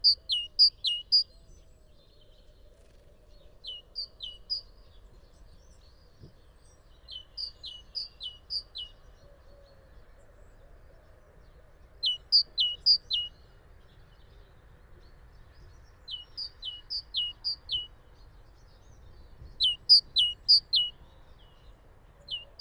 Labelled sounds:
Great Tit (Parus major)
- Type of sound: call
- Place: Ryedale District (near Helperthorpe), North Yorkshire, England, United Kingdom
- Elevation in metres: 80
- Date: 2018-02-06 07:26